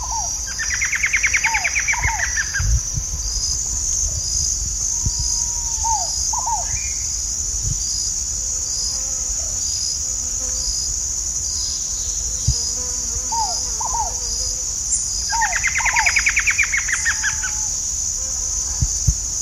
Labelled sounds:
Large-billed Antwren (Herpsilochmus longirostris)
- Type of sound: song